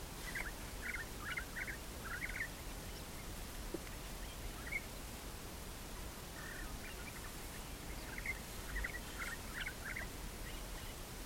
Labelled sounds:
Pale-winged Starling (Onychognathus nabouroup)
- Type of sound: song